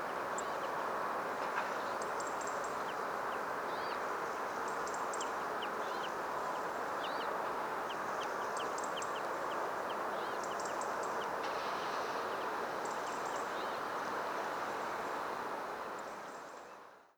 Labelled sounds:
Brambling (Fringilla montifringilla)
- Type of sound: nocturnal flight call